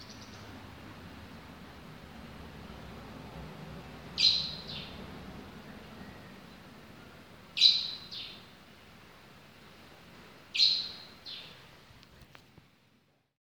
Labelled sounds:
Kenya Sparrow (Passer rufocinctus)
- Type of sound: call
- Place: Runda, Nairobi, Kenya
- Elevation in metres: 1700
- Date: 2017-11-24 13:00
- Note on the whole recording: Calls of bird in courtyard so slightly echoing